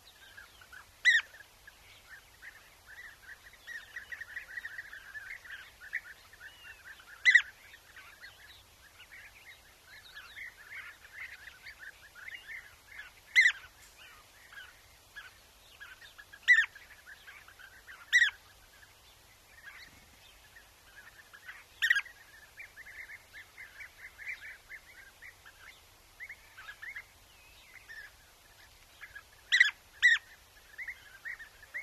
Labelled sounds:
European Bee-eater (Merops apiaster)